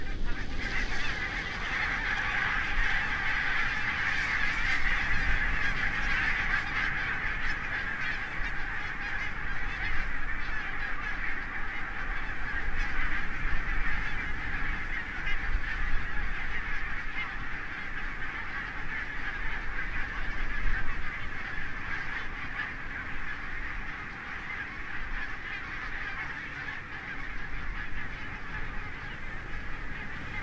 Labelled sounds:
Barnacle Goose (Branta leucopsis)
- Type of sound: call, flight call
- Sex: female, male
- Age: adult
- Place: Ruthwell, Dumfries and Galloway, Scotland, United Kingdom
- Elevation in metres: 10
- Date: 2022-01-28 16:32
- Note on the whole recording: Barnacle geese call ... dpa 4060s in parabolic to MixPre3 ... not edited ... background noise ... some windblast